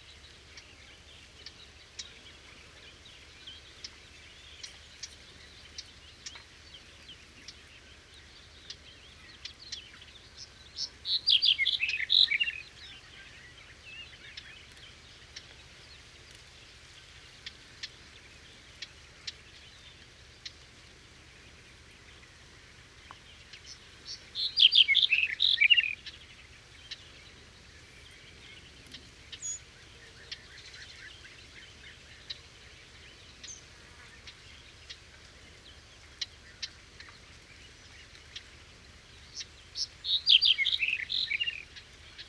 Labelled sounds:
Black-headed Bunting (Emberiza melanocephala)
- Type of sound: song